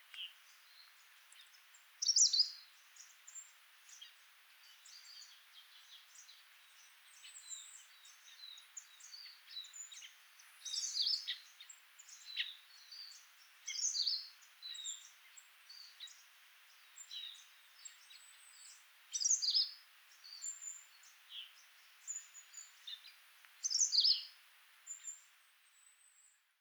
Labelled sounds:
Davison's Leaf Warbler (Phylloscopus intensior)